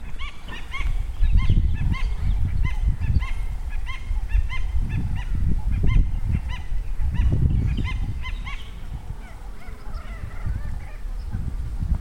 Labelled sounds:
Racket-tailed Roller (Coracias spatulatus)
- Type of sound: call
- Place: Manyoni, Singida, Tanzania
- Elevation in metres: 1400
- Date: 2014-08-24 10:30